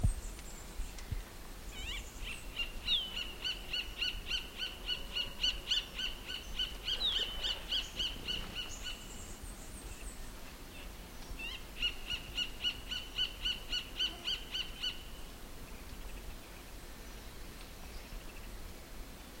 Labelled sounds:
Roadside Hawk (Rupornis magnirostris)
- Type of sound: song
- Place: Tena, Laguna de pedro palo, Cundinamarca, Colombia
- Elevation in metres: 2000
- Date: 2005-08-22 7:55